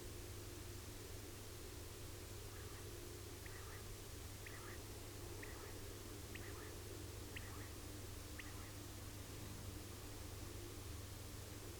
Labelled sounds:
Common Quail (Coturnix coturnix)
- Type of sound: aberrant, flight call
- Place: Tjele, Viborg Municipality, Central Denmark Region, Denmark
- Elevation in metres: 10
- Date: 2022-07-11 01:30